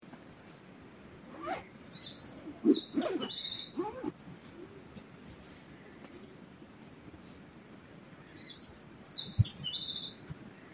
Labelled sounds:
Rufous-browed Wren (Troglodytes rufociliatus)
- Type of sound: song
- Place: Tapalapa, Tapalapa, Chiapas, Mexico
- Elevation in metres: 2200
- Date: 2023-04-15